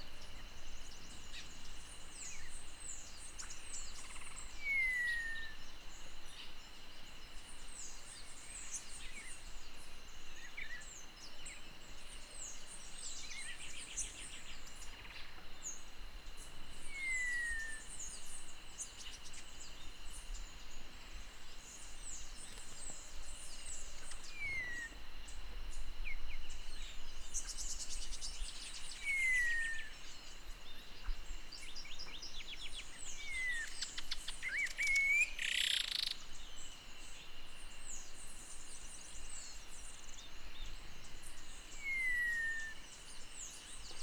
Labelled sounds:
Black-winged Saltator (Saltator atripennis)
- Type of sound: song